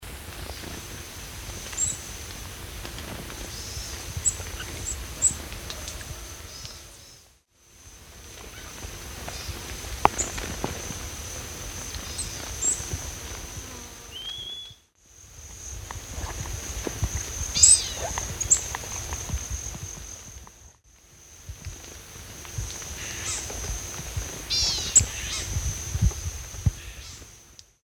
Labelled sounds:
Ecuadorian Piculet (Picumnus sclateri)
- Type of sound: call, flight call
- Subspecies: sclateri
- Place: El Oro: Carcabon, Arenillas Ecological Reserve, Ecuador
- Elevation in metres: 20
- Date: 2002-08-03 11:05